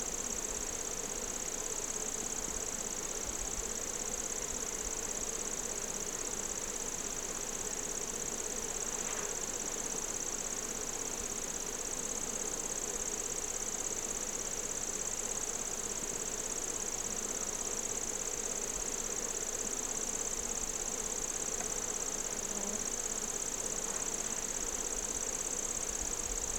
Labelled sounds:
Lanceolated Warbler (Locustella lanceolata)
- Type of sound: song